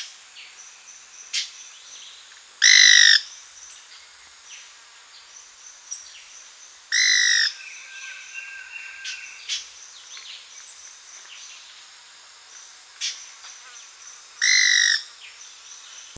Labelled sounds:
Double-banded Pygmy Tyrant (Lophotriccus vitiosus)
- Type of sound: call